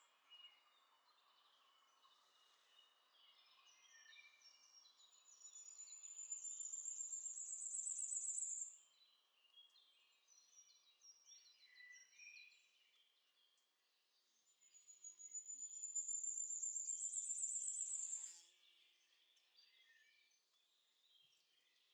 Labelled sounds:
Common Firecrest (Regulus ignicapilla)
- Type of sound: song